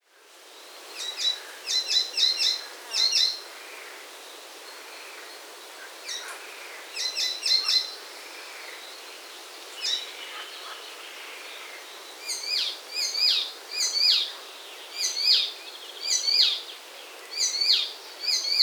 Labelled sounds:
Icterine Warbler (Hippolais icterina)
- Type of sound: song
- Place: Gmina Milicz, milicki, Województwo dolnośląskie, Poland
- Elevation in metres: 90
- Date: 2019-06-15 16:30
- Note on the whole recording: Fish pond complex with old trees, high pass filter 350 Hz 48 dB, ZOOM H1n